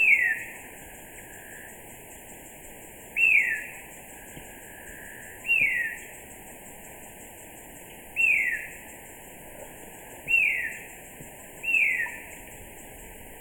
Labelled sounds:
White-chested Alethe (Chamaetylas fuelleborni)
- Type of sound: call